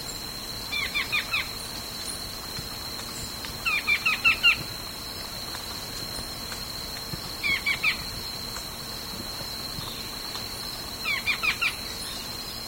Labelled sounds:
Black-bellied Antwren (Formicivora melanogaster)
- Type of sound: call